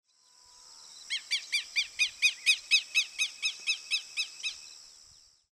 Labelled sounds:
Southern Lapwing (Vanellus chilensis)
- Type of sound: flight call
- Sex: male
- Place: Bom Jardim da Serra, Bom Jardim da Serra, Santa Catarina, Brazil
- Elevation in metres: 1400
- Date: 2014-11-19 19:30